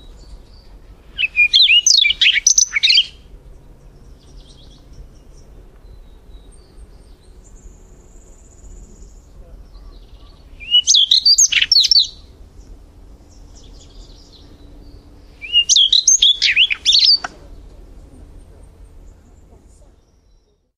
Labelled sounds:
Siberian Rubythroat (Calliope calliope)
- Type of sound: song